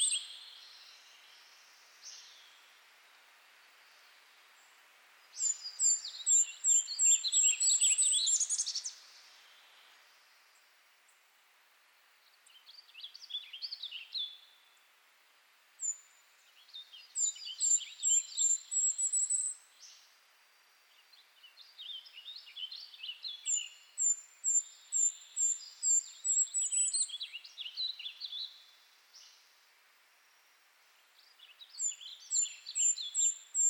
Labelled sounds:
Golden-crowned Kinglet (Regulus satrapa)
- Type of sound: song